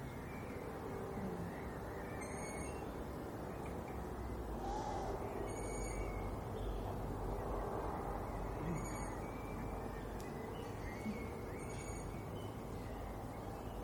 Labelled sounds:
Long-eared Owl (Asio otus)